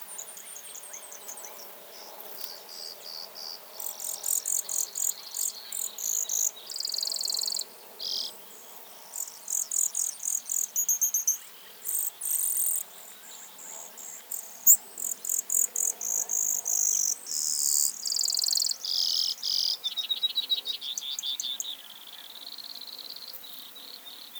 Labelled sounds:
Brewer's Sparrow (Spizella breweri)
- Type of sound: song
- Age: adult
- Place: Rillito River Loop, Tucson, Pima County, Arizona, United States
- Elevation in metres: 750
- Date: 2021-04-23 08:30